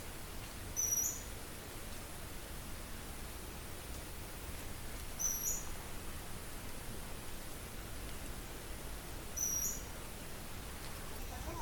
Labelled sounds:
Ochre-lored Flatbill (Tolmomyias flaviventris)
- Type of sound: call
- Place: Fazenda do Camilo Maciel - Estreito, Maranhão, Brazil
- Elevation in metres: 260
- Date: 2023-07-08 8:43